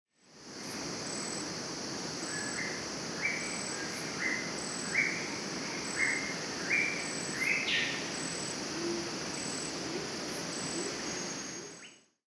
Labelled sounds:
Tawny-breasted Honeyeater (Xanthotis flaviventer)
- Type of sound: song
- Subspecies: fusciventris
- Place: Kota Waisai, Kabupaten Raja Ampat, Papua Barat, Indonesia
- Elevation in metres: 30
- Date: 2019-08-27 08:00